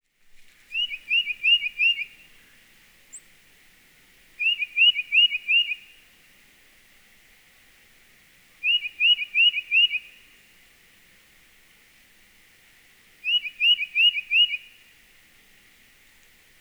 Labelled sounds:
Tufted Titmouse (Baeolophus bicolor)
- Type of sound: call, song
- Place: Upper Moreland Township (near Bryn Athyn), Montgomery County, Pennsylvania, United States
- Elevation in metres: 80
- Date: 2023-03-10 10:53